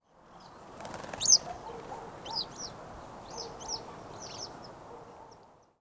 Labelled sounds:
Western Yellow Wagtail (Motacilla flava)
- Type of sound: call
- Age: juvenile
- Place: Alvão (near Lixa do Alvão), Vila Pouca de Aguiar, Vila Real, Portugal
- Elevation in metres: 900
- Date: 2023-08-29 08:10